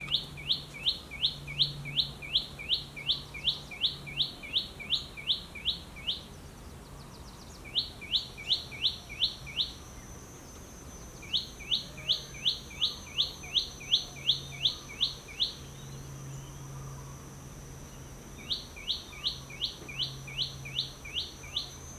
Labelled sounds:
Common Tailorbird (Orthotomus sutorius)
- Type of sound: call
- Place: Tambon Tha Phon, Amphoe Mueang Phetchabun, Chang Wat Phetchabun, Thailand
- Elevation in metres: 150
- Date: 2018-06-03 13:30
- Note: Bird was foraging for insects in immature tree on my garden boundary. Moving from ground level right up to top of trees(10-12 feet). Dull overcast conditions rain approaching